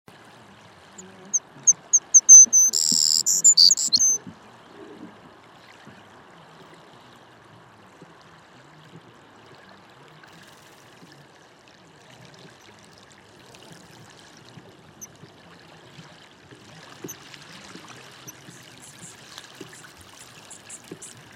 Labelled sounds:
Savannah Sparrow (Passerculus sandwichensis)
- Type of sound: call, song
- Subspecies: atratus
- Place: Guásimas, Guaymas, Sonora, Mexico
- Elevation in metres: 0
- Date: 2018-05-08 10:15
- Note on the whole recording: one song, some seeps, and some buzzy interaction calls; interval shortened at 1:30, followed by four more songs, and shortened at 2:12, followed by 8 songs (best); singing and calling from the mud of the bay at first, then from a 1 m salicornia bush; individual no 1 recorded here, the 1st recording (the other is XC449263); Large-billed (atratus)